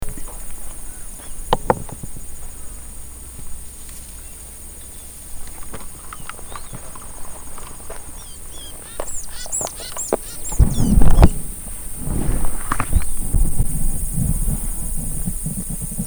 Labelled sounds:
Ibera Seedeater (Sporophila digiacomoi)
- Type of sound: song
- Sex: male
- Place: Estancia La Clarita, Ruta 40 entre 41 y 42, Galarza, Corrientes, Argentina
- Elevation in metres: 80
- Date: 2011-11-29 12:00
- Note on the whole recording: Ind. 19 y 20i Sporophila digiacomoi sp. nov. (Lopez-Lanus 2015). BLL 336-017. Corte original total (especimen acustico para estudio)